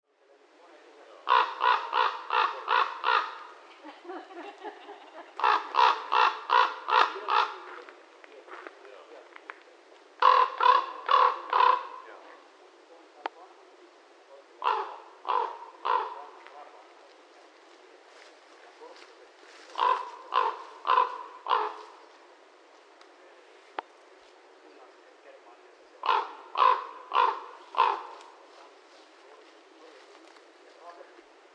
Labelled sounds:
Northern Raven (Corvus corax)
- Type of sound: call
- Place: Porkkalanniemi, Kirkkonummi, Uusimaa, Finland
- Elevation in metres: 10
- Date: 2015-09-27 10:59